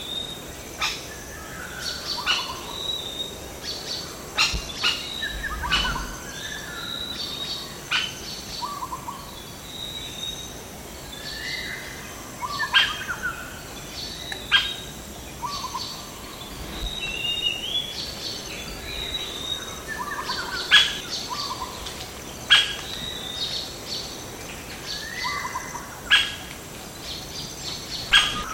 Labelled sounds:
Laced Woodpecker (Picus vittatus)
- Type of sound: call
- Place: Kuala Selangor, Selangor, Malaysia
- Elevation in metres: 20
- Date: 2014-07-23 09:30